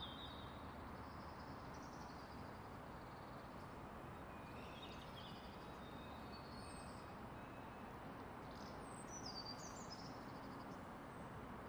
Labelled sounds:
Peregrine Falcon (Falco peregrinus)
- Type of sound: call